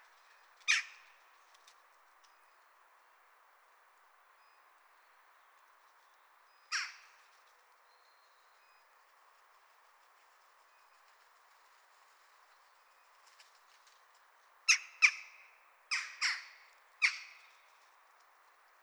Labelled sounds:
Western Jackdaw (Coloeus monedula)
- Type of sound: call